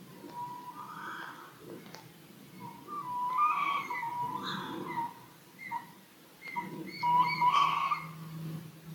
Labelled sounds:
Tawny Owl (Strix aluco)
- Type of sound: duet
- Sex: female, male
- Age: adult
- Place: Neustadt bei Coburg, Oberfranken, Bayern, Germany
- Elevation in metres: 340
- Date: 2021-11-03 18:00